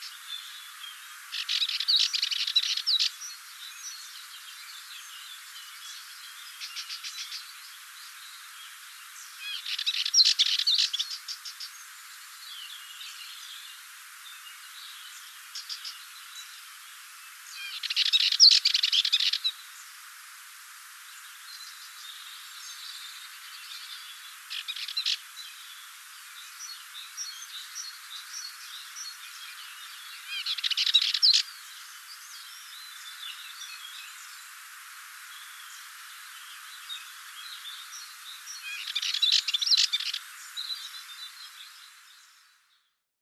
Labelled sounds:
Dartford Warbler (Curruca undata)
- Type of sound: song
- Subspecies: undata
- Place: Galéria, Haute-Corse, Corse, France
- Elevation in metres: 240
- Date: 2015-05-10 07:30
- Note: Mediterranean scrubland/maquis vegetation